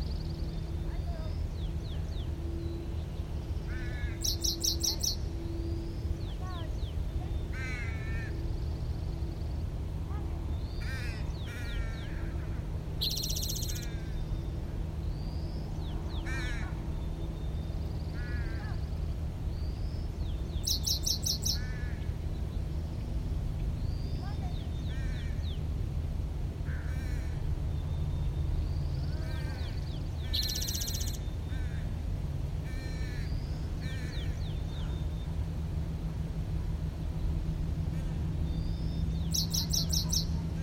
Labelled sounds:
Spotted Towhee (Pipilo maculatus)
- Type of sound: song